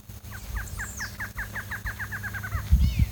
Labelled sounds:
Bar-crested Antshrike (Thamnophilus multistriatus)
- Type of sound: song
- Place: Pereira, Risaralda, Colombia
- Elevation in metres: 1200
- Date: 2016-10-19 08:26